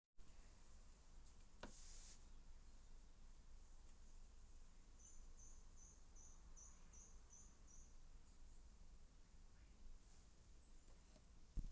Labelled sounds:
Short-toed Treecreeper (Certhia brachydactyla)
- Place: Cuenca Alta del Manzanares (near Soto del Real), Madrid, Comunidad de Madrid, Spain
- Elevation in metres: 950
- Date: 2022-11-11 10:00
- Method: in the hand